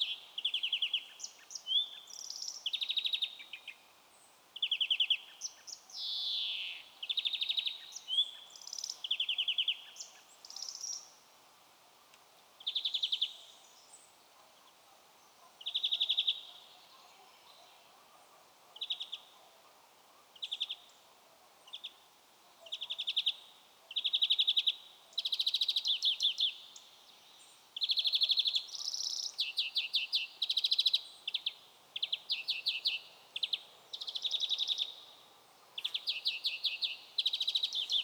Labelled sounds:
European Greenfinch (Chloris chloris)